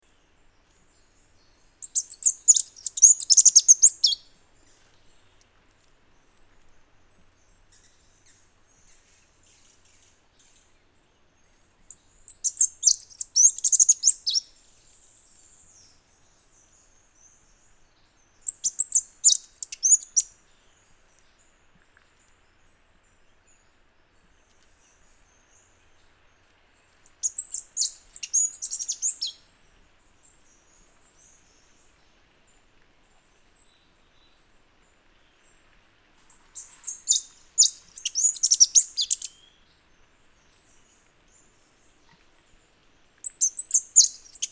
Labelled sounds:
Sooty-capped Bush Tanager (Chlorospingus pileatus)
- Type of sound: song
- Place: Parque Nacional Tapanti, La Esperanza entrance, Cartago, Costa Rica
- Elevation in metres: 2700
- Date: 2011-02-09 08:30